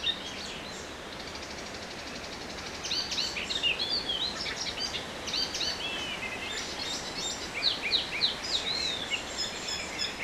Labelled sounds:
Icterine Warbler (Hippolais icterina)